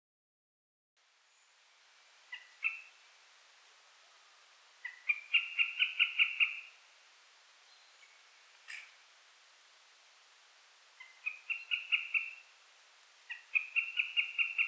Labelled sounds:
Northern Goshawk (Accipiter gentilis)
- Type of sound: call
- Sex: female, male
- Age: adult
- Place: Hagenheimer Wald Süd (near Hofstetten), Landsberg, Oberbayern, Bayern, Germany
- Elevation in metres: 700
- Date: 2021-02-07 07:56
- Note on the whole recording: a lot of shorter male call series. In 00:30 and 01:06 female call. At the end Bullfinch and Blue Tit sing